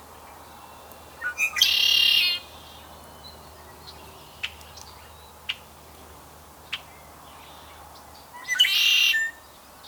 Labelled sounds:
Red-winged Blackbird (Agelaius phoeniceus)
- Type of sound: song
- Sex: male
- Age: adult
- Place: Lone Pine, Inyo County, California, United States
- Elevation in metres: 1100
- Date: 2022-04-04 11:00
- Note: Audio-Technica ATR 6550 Tascam DR-05 Audacity